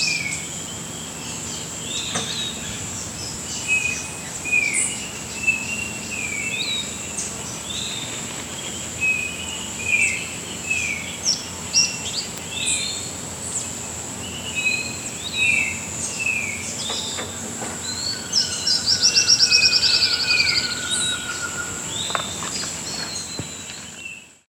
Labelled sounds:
Grey Elaenia (Myiopagis caniceps)
- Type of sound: song